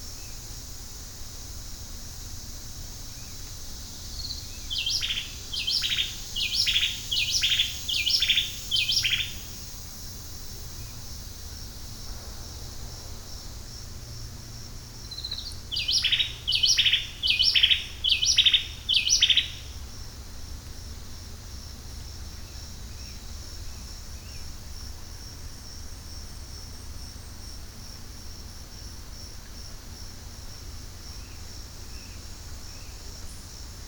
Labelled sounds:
Bay Wren (Cantorchilus nigricapillus)
- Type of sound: song